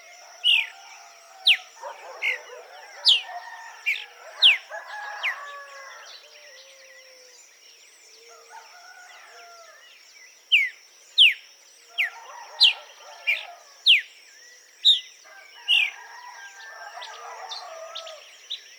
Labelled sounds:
Streaked Saltator (Saltator striatipectus)
- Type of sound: song